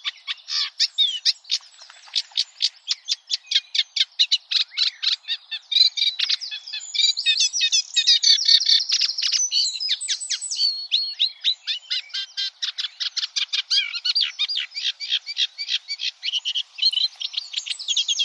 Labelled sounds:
Eurasian Reed Warbler (Acrocephalus scirpaceus)
- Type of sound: song